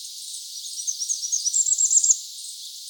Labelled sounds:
Blackburnian Warbler (Setophaga fusca)
- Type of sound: song
- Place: Adirondack Mountains (near Wilmington), Essex County, New York, United States
- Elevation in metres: 300
- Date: 2021-06-30 08:00